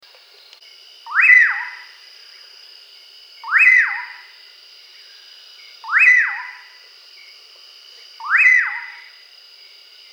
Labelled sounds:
Pauraque (Nyctidromus albicollis)
- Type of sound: song
- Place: Reserva Ecológica dos Petroleiros, Tinguá, Nova Iguaçu, RJ, Brazil
- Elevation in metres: 60
- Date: 2014-09-09 23:30
- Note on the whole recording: Spontaneous song. Was singing on the ground next to main gate by Reserva Ecologica dos Petroleiros, Tingua